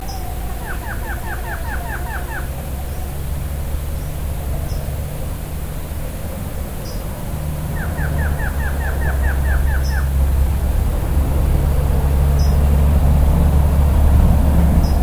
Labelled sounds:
Variable Antshrike (Thamnophilus caerulescens)
- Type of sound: song
- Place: Panga Research Station, Minas Gerais, Brazil
- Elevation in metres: 700
- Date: 2011-05-17 11:00
- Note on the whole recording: not seen. Cerradao habitat